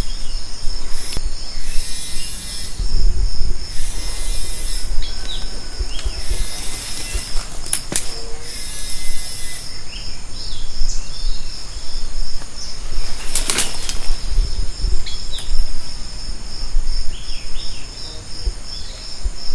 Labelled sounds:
Striolated Manakin (Machaeropterus striolatus)
- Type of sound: song